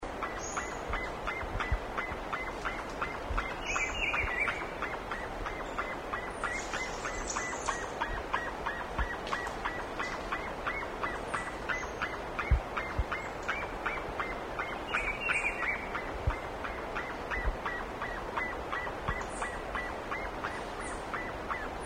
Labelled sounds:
Cauca Guan (Penelope perspicax)
- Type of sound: call
- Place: Sendero Urapanera (SFF Otun/Quimbaya), corregimiento La Florida, Pereira, Risaralda, Colombia
- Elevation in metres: 1700
- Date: 1999-03-20 13:01